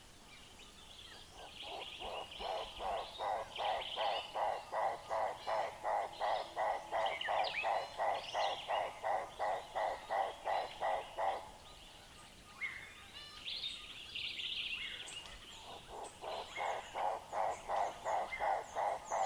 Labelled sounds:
Knysna Turaco (Tauraco corythaix)
- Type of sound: call
- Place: Addo Elephant National Park, Western District, Eastern Cape, South Africa
- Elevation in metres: 220
- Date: 2016-05-14 11:00
- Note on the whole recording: Bird seen calling from a tall tree in a forest